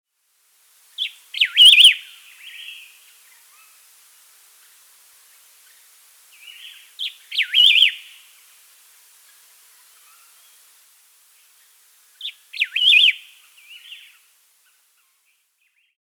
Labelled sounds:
Variegated Laughingthrush (Trochalopteron variegatum)
- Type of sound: song
- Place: Shogran, Pakistan
- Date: 2005-07-22